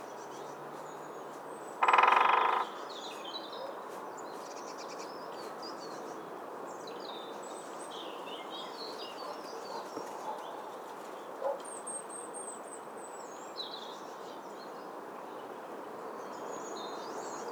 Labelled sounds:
Great Spotted Woodpecker (Dendrocopos major)
- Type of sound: drumming
- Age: adult
- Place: Great Malvern, Worcestershire, England, United Kingdom
- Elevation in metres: 80
- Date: 2019-02-03 09:40
- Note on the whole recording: The sounds of a Sunday morning in Malvern with a high pass filter added to remove the lowest rumbles (300 Hz, 24dB). The woodpecker is drumming in an old oak tree. Recorded with Olympus LS-12 and Sennheisser ME66